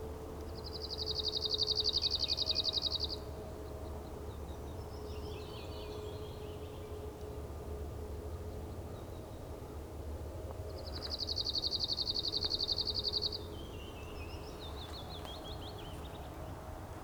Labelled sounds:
Arctic Warbler (Phylloscopus borealis)
- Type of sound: song